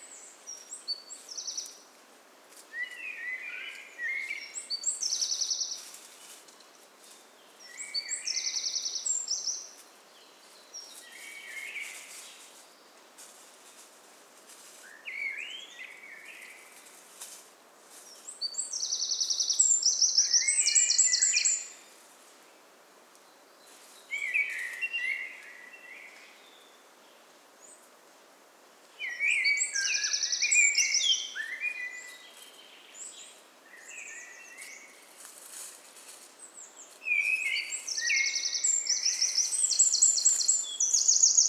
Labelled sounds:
Eurasian Wren (Troglodytes troglodytes)
- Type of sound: song